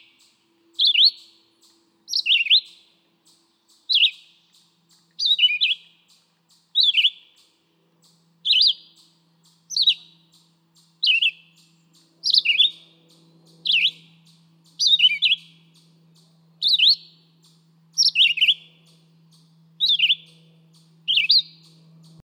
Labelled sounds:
Red-eyed Vireo (Vireo olivaceus)
- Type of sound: song